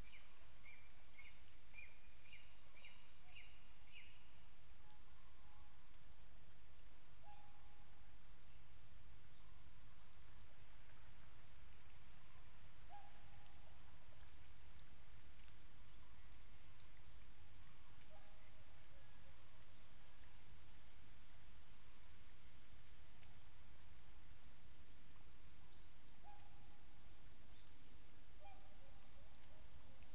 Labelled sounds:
Greater Spotted Eagle (Clanga clanga)